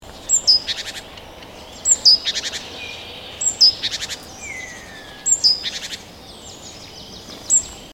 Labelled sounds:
Great Tit (Parus major)
- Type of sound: song
- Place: Posterholt, Limburg, Netherlands
- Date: 2009-03-22